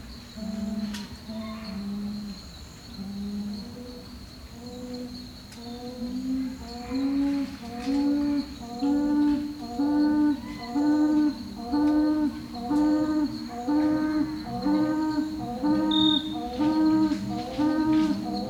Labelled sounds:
Papuan Frogmouth (Podargus papuensis)
- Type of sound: song